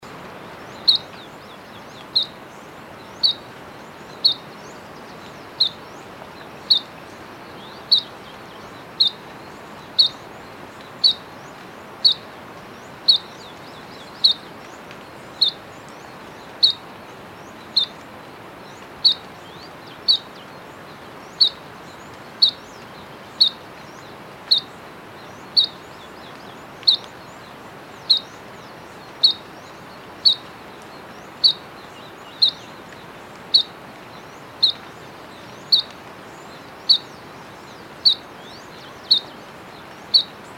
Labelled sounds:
Orange-banded Flycatcher (Nephelomyias lintoni)
- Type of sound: dawn song
- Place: Zamora-Chinchipe: camp on Ventanilla-Christopher Parson trail, Reserva Tapichalaca, Ecuador
- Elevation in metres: 2650
- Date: 2005-09-14 06:00